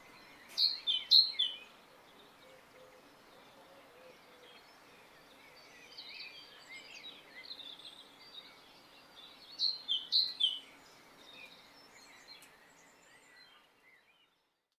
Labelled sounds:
Great Tit (Parus major)
- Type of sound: song
- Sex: male
- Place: Poitiers, Vienne, Nouvelle-Aquitaine, France
- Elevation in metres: 100
- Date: 2020-03-18 19:00